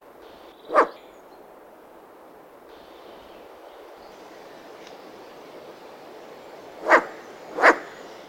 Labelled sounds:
Ural Owl (Strix uralensis)
- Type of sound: alarm call
- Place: Siikalahti, Parikkala, South Karelia, Finland
- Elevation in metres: 70
- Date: 2011-03-15 07:00